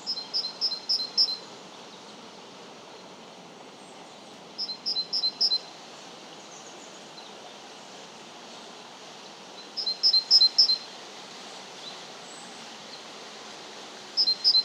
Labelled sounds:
Great Tit (Parus major)
- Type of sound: song